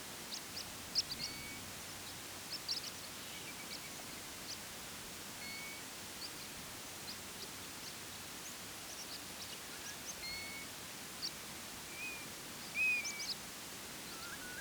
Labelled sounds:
Meadow Pipit (Anthus pratensis)